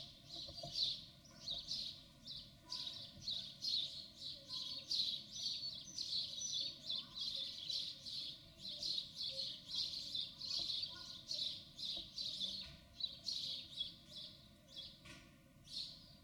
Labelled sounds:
House Sparrow (Passer domesticus)